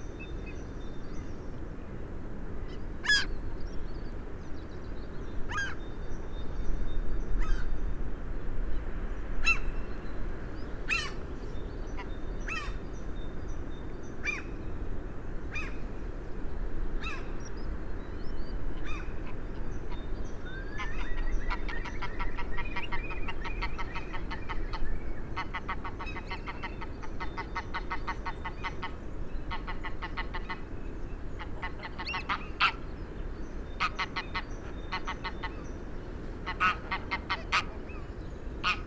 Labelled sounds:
Greylag Goose (Anser anser)
- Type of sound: call